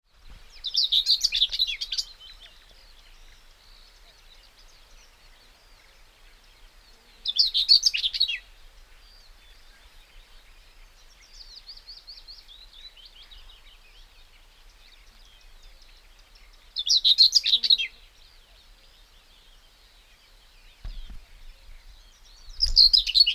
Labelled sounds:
Common Whitethroat (Curruca communis)
- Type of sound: call, song
- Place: Gmina Wiśniewo, mławski, mazowieckie, Poland
- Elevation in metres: 110
- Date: 2018-05-17 12:30